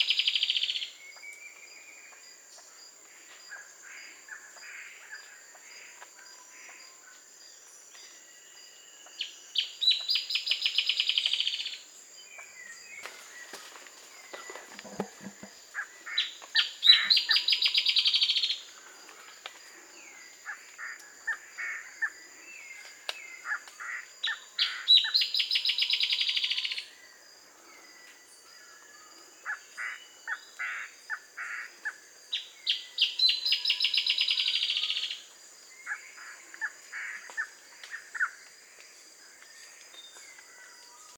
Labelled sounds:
Striated Antbird (Drymophila devillei)